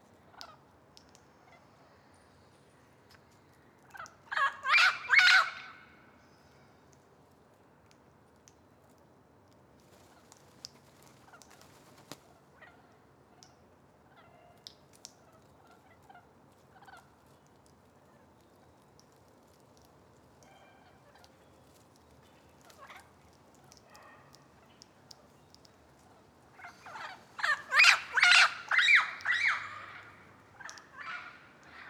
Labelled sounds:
Yellow-headed Amazon (Amazona oratrix)